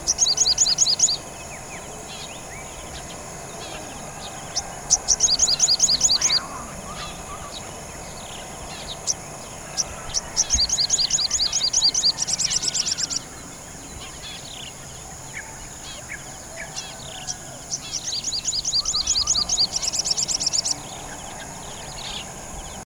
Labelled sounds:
Olive-backed Sunbird (Cinnyris jugularis)
- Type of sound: song